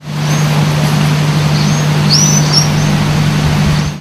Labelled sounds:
Buff-throated Purpletuft (Iodopleura pipra)
- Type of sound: song
- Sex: male
- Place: Rancho Pica Pau, Ubatuba, SP, Brazil
- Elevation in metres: 20
- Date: 2010-06-26 10:00